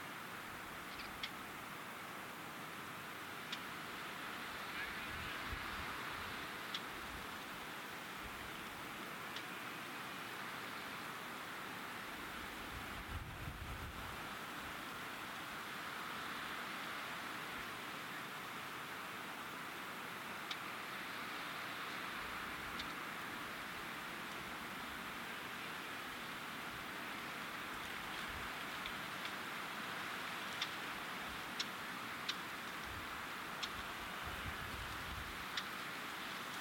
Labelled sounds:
Marsh Warbler (Acrocephalus palustris)
- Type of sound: call
- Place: Unst, Shetland Islands, Scotland, United Kingdom
- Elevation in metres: 10
- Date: 2020-10-05 15:00